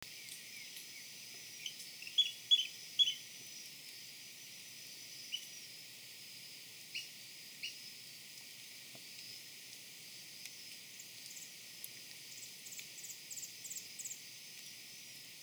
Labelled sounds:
Hangnest Tody-Tyrant (Hemitriccus nidipendulus)
- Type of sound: song
- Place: Caravelas, Bahia, Brazil
- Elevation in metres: 30
- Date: 2021-04-07 06:30